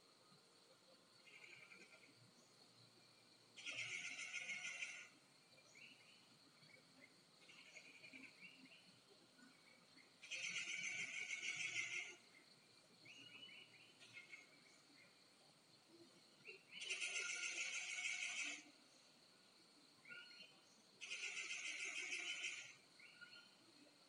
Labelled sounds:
Rufous Treepie (Dendrocitta vagabunda)
- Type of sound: song